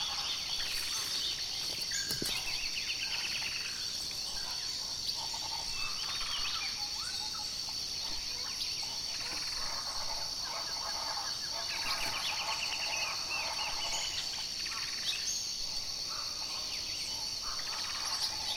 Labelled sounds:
Dusky Antbird (Cercomacroides tyrannina)
- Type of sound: song
- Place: Guaduas, Cundinamarca, Colombia
- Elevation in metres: 1400
- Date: 2017-02-13 06:30
- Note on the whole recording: two individuals heard at dawn chorus on forest edge of premontane forest. Many backgorund species, the vocalization of this species is the frecuent " ju-ut jut-ut jut-ut jut-ut" . Cut was extracted of a longer cut of a dawn chorus on forest edge. Recording distance was probably 10 meters